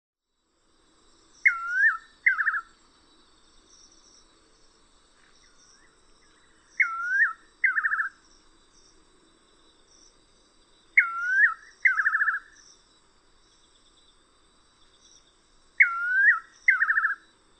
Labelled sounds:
Black-shouldered Nightjar (Caprimulgus nigriscapularis)